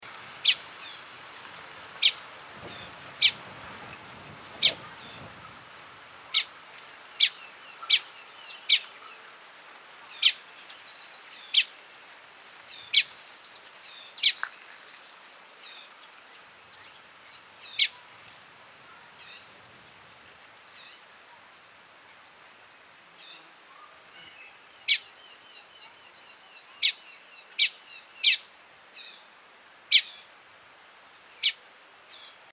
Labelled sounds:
Olive-crowned Yellowthroat (Geothlypis semiflava)
- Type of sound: call
- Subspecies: bairdi
- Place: Los Chiles, Alajuela, Costa Rica
- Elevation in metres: 40
- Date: 2019-02-04